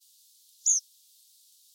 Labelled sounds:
Tree Pipit (Anthus trivialis)
- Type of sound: call
- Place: Bloemendaal, Bloemendaal, North Holland, Netherlands
- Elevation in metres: 10
- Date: 2014-04-21 10:00